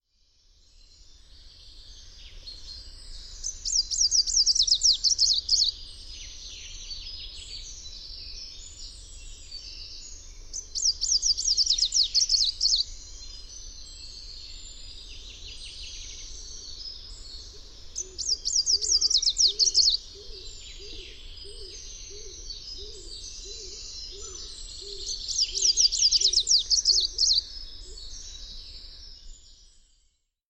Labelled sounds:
Greenish Warbler (Phylloscopus trochiloides)
- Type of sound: song
- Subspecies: viridanus
- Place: Greifswalder Oie, Germany
- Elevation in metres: 10
- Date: 2016-06-15 07:00